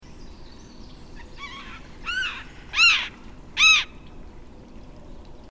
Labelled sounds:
Red-breasted Sapsucker (Sphyrapicus ruber)
- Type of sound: call
- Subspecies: ruber
- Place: Cougar Mountain Regional Wildland Park, King Co., Washington, United States
- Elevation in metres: 430
- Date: 2011-04-20 08:50
- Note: natural vocalization; calls from one of a pair of birds